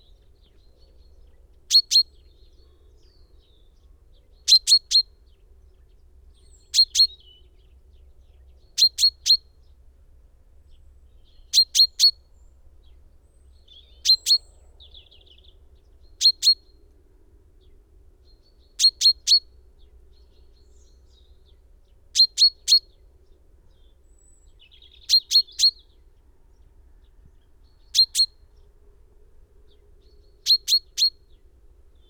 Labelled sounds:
Common Chaffinch (Fringilla coelebs)